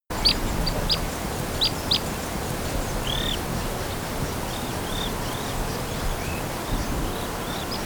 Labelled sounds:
Little Bee-eater (Merops pusillus)
- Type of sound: call
- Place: Kilombero river (sailing on the river), near Ifakara bridge, Ulanga, Morogoro Region, Tanzania
- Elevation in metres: 245
- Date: 2019-06-30 12:10